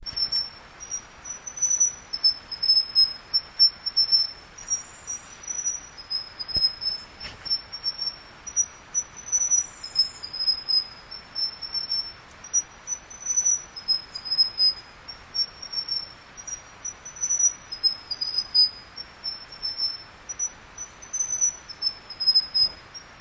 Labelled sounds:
Spotted Elachura (Elachura formosa)
- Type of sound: Song
- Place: Eaglenest Wildlife Sanctuary, Arunachal Pradesh, India
- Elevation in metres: 1700
- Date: 2010-12-09